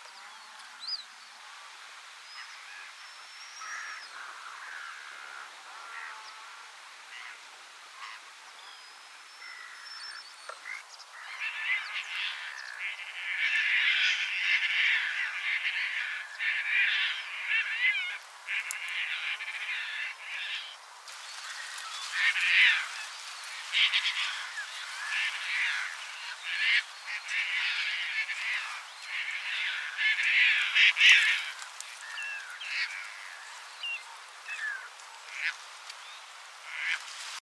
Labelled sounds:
Caspian Tern (Hydroprogne caspia)